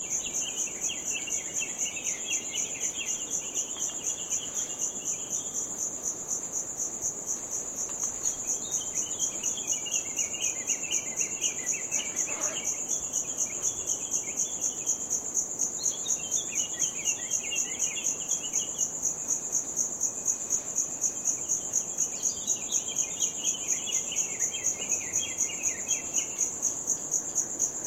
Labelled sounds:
Grey Longbill (Macrosphenus concolor)
- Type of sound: song
- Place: Parc National du Banco, Ivory Coast
- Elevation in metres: 30
- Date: 2016-04-26 08:00
- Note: Two singing birds apparently